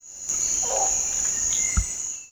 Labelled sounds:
Zigzag Heron (Zebrilus undulatus)
- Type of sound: call
- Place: Fredberg proper approach trail, Sipaliwini, Suriname
- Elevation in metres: 130
- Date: 2023-02-27 06:00